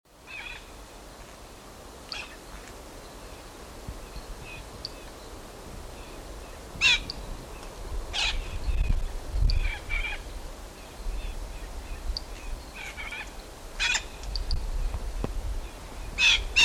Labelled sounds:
Golden-plumed Parakeet (Leptosittaca branickii)
- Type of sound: call
- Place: Área La Ceja/Toche, Colombia
- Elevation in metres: 2800
- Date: 1998-06-09